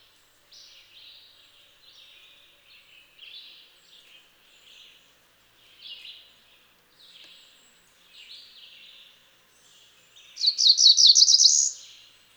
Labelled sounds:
Cerulean Warbler (Setophaga cerulea)
- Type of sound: song